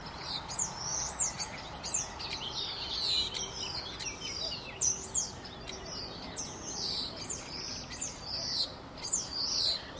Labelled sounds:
Common Starling (Sturnus vulgaris)
- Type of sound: song
- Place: Frankfurt am Main, Darmstadt, Hessen, Germany
- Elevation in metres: 130
- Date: 2015-05-02 07:30
- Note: high pass filter 6dB 1000Hz